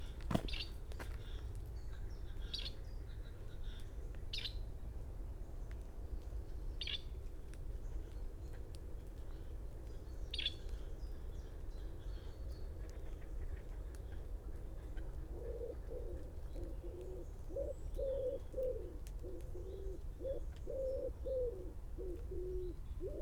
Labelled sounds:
Grey Partridge (Perdix perdix)
- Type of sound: call
- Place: Borough of Harrogate (near South Stainley), North Yorkshire, England, United Kingdom
- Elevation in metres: 80
- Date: 2016-09-15 07:56